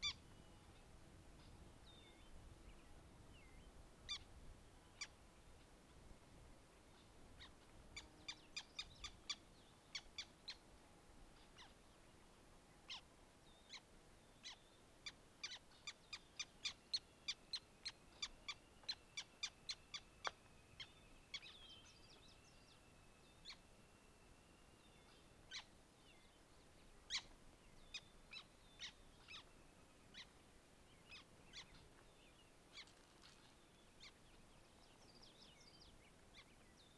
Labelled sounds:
Black Tern (Chlidonias niger)
- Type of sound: call